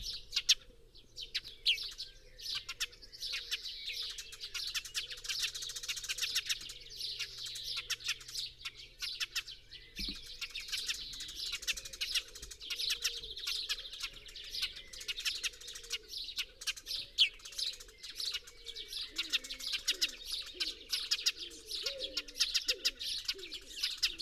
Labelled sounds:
Eurasian Tree Sparrow (Passer montanus)
- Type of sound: call
- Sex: male
- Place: Ryedale District (near Helperthorpe), North Yorkshire, England, United Kingdom
- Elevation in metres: 80
- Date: 2013-05-28 04:51